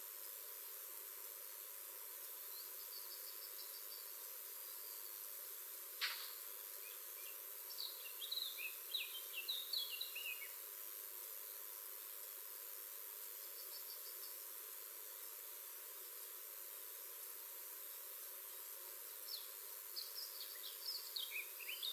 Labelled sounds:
Eurasian Blackcap (Sylvia atricapilla)
- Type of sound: song